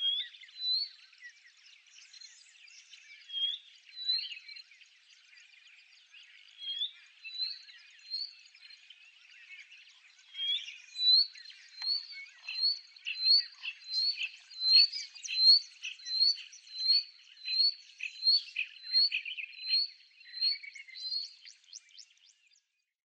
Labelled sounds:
Eastern Black-headed Batis (Batis minor)
- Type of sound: song